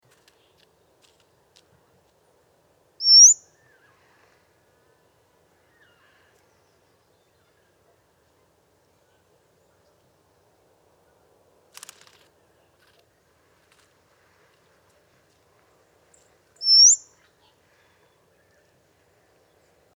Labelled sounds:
Australian Golden Whistler (Pachycephala pectoralis)
- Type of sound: call
- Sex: female
- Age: adult
- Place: Bakers Beach, Tasmania, Australia
- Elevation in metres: 10
- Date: 2020-06-29 10:00
- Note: There might be a couple of Brown Thornbills in here. Recording of a small flock of thornbills (4-5 birds) foraging low amongst the tea-trees. I saw one of the birds through my bins - distinctly a Tassie Thornbill but I saw another 2 a little after the recording in the same loose flock (I think) which were clearly Brown Thornbills